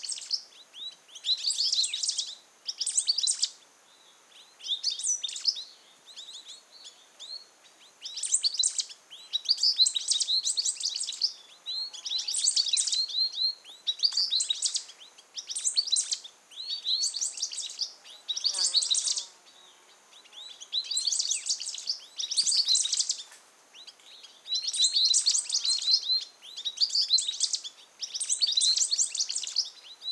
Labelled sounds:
Plumbeous Euphonia (Euphonia plumbea)